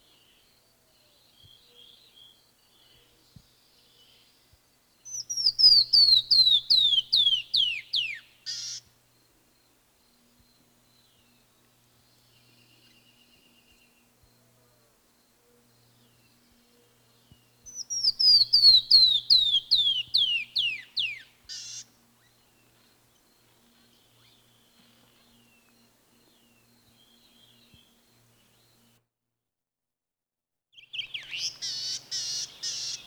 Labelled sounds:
Canyon Wren (Catherpes mexicanus)
- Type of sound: song